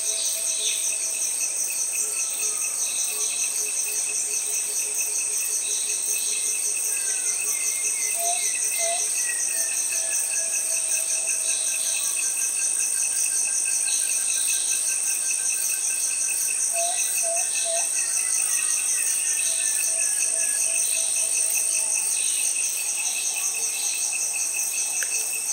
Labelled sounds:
Yellow-spotted Barbet (Buccanodon duchaillui)
- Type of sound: song